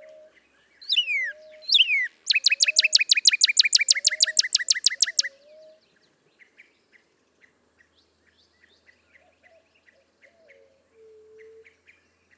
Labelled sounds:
Northern Cardinal (Cardinalis cardinalis)
- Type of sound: song